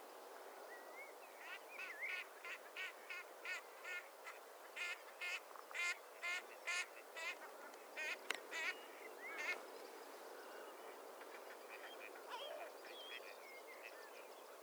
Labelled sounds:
Gadwall (Mareca strepera)
- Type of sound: flight call
- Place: Île du Loc'h, France
- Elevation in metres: 0
- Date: 2023-05-22 10:00